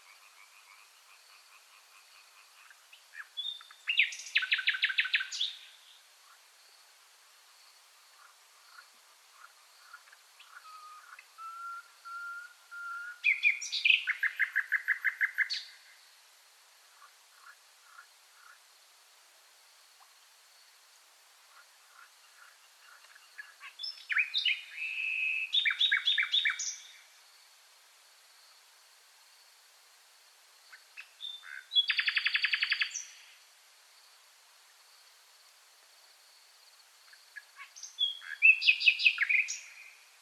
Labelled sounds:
Common Nightingale (Luscinia megarhynchos)
- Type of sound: song